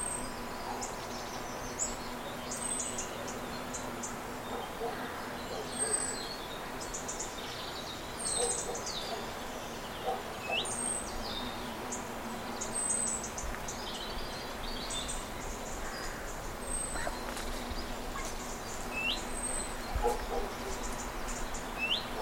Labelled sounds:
Willow Warbler (Phylloscopus trochilus)
- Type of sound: call